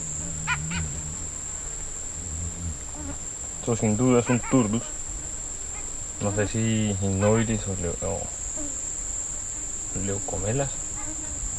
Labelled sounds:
Campina Thrush (Turdus arthuri)